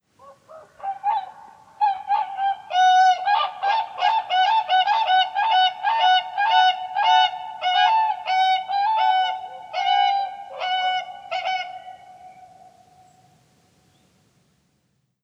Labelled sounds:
Whooper Swan (Cygnus cygnus)
- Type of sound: call
- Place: Degersjön, Umeå Municipality, Västerbottens län, Sweden
- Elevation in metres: 50
- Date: 2022-03-22 05:00